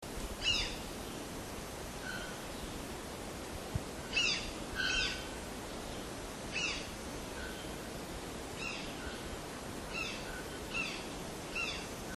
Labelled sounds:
Azure Jay (Cyanocorax caeruleus)
- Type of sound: call
- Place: Reserva Volta Velha, Itapoá, SC, Brazil
- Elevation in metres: 20
- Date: 2006-12-18 13:15